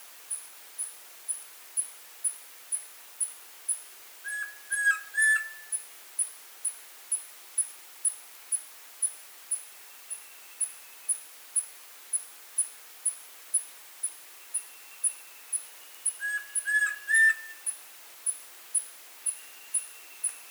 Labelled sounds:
Rusty-tinged Antpitta (Grallaria przewalskii)
- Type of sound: song